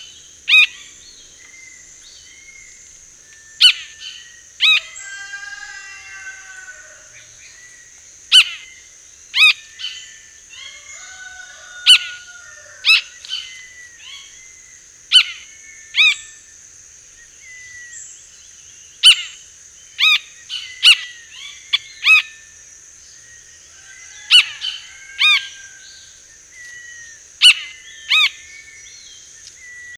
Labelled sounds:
Plain-crowned Spinetail (Synallaxis gujanensis)
- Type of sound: song